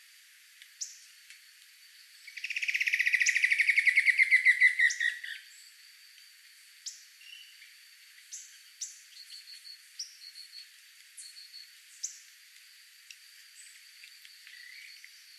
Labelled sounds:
Plain-brown Woodcreeper (Dendrocincla fuliginosa)
- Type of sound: song
- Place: Mindo, Pichincha, Ecuador
- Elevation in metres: 1200
- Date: 2015-04-11 09:30